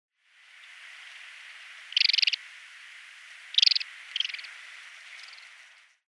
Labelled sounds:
Thick-billed Longspur (Rhynchophanes mccownii)
- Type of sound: flight call
- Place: Henry Road by Wyoming state line, Harrison, Nebraska, United States
- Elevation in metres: 1400
- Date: 2013-05-18 15:50
- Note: In a field with scattered McCown's Longspurs